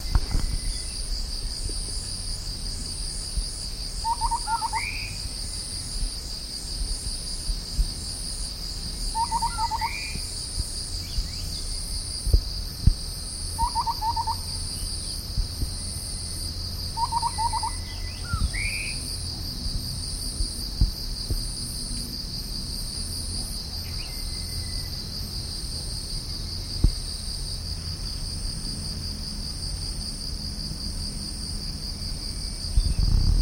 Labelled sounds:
Taiwan Scimitar Babbler (Pomatorhinus musicus)
- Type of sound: song
- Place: 祥莉花園, Hsinchu County, Taiwan
- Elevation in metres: 1000
- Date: 2022-08-15 07:16